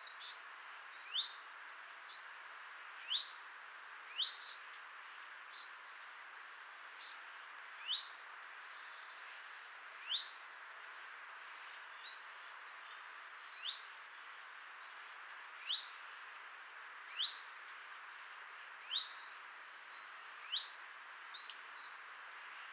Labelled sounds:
Common Cuckoo (Cuculus canorus)
- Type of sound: begging call